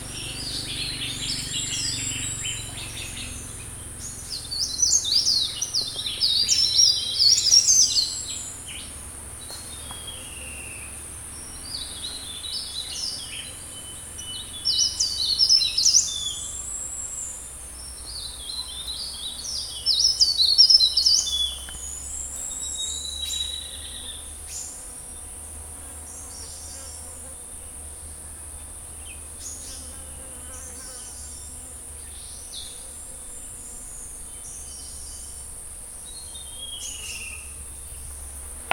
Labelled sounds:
Mountain Leaf Warbler (Phylloscopus trivirgatus)
- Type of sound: song